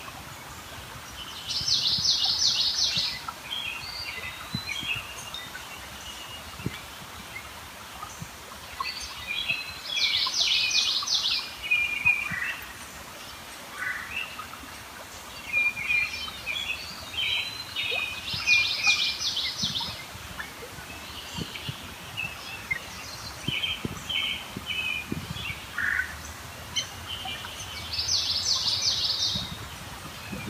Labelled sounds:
Common Yellowthroat (Geothlypis trichas)
- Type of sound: song
- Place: Ohio (near Peninsula), Summit County, Ohio, United States
- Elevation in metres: 220
- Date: 2017-06-07 07:30